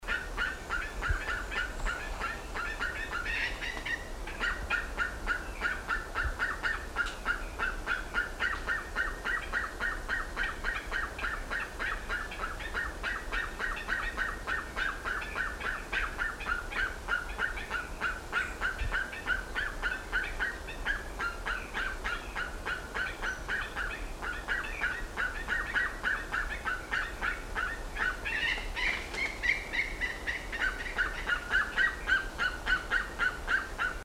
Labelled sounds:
Andean Guan (Penelope montagnii)
- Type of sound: Call
- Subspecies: montagnii
- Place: Finca La Selva (Quebrada San Jose), sobre Toche, Cajamarca, Tolima, Colombia
- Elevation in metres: 2600
- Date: 1998-07-16 10:02